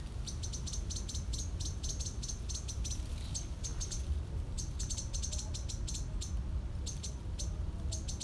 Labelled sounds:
Banded Wren (Thryophilus pleurostictus)
- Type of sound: alarm call
- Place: Reserva El Zapotal, Tuxtla Gutiérrez, Chiapas, Mexico
- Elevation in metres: 700
- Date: 2017-10-28 09:30
- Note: Recording unmodified, from trail to Cascada Escondida